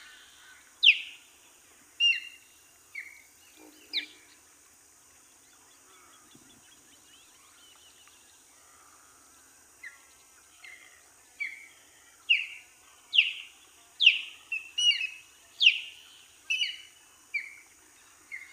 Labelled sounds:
Western Osprey (Pandion haliaetus)
- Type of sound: call